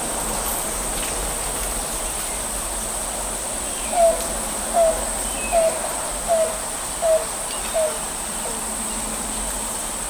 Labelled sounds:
Yellow-billed Cuckoo (Coccyzus americanus)
- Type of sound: call